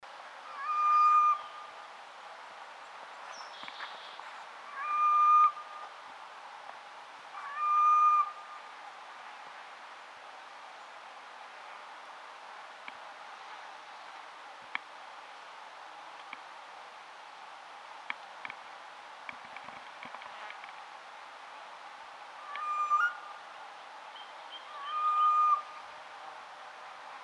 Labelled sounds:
Grey-headed Bushshrike (Malaconotus blanchoti)
- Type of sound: call, song
- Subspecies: approximans
- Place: Crater Lake area, Nakuru County, Kenya
- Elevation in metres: 1900
- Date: 2018-11-29 15:15